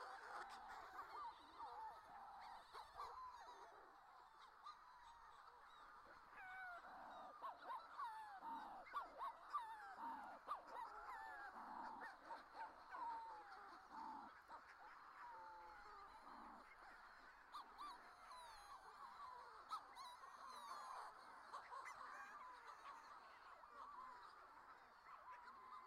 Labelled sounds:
Manx Shearwater (Puffinus puffinus)
- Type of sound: call